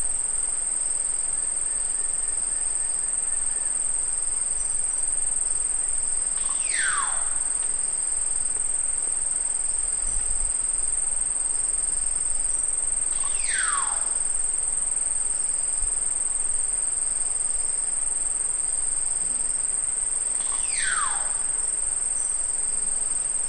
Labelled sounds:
Casqued Oropendola (Cacicus oseryi)
- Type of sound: song